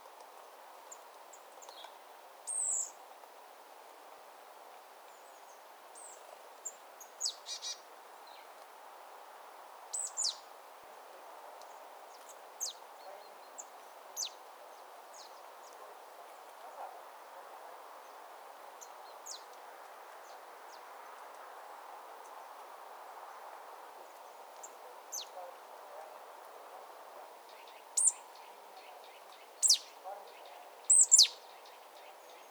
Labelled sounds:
Marsh Tit (Poecile palustris)
- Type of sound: call